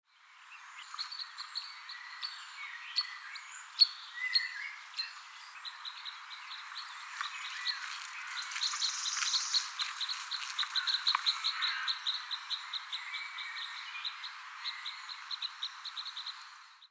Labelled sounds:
Red Crossbill (Loxia curvirostra)
- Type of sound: call
- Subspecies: curvirostra
- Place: Cilgwyn, Carmarthenshire, Wales, United Kingdom
- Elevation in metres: 80
- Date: 2019-06-13 16:30